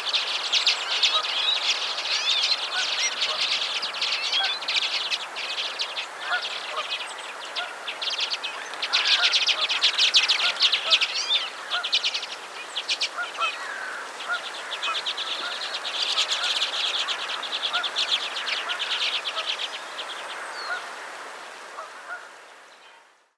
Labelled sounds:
Common Redpoll (Acanthis flammea)